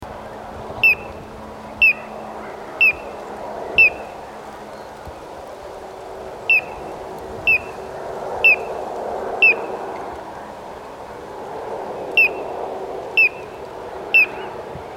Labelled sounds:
Double-collared Crescentchest (Melanopareia bitorquata)
- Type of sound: song
- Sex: male
- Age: adult
- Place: Vila Bela da Santíssima Trindade, State of Mato Grosso, Brazil
- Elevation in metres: 200
- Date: 2020-11-05 08:00